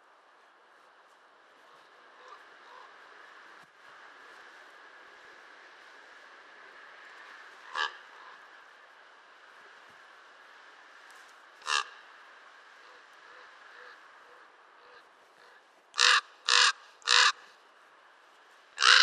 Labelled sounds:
Northern Raven (Corvus corax)